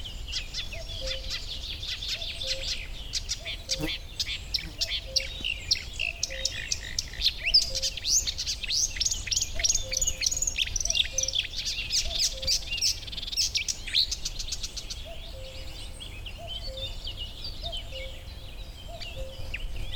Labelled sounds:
Marsh Warbler (Acrocephalus palustris)
- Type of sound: song